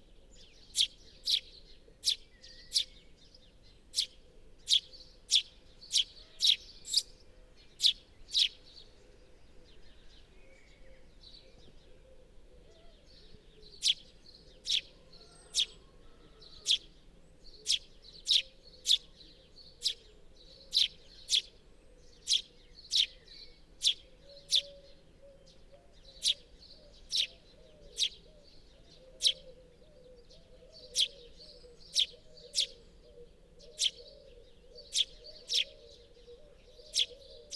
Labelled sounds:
Eurasian Tree Sparrow (Passer montanus)
- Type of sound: call